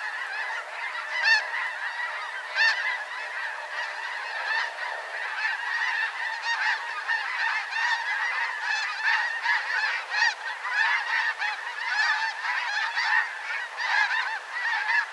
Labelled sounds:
Snow Goose (Anser caerulescens)
- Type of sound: call